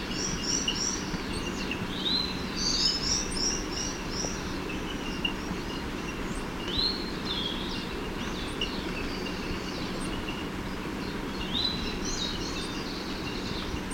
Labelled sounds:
Lacrimose Mountain Tanager (Anisognathus lacrymosus)
- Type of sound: song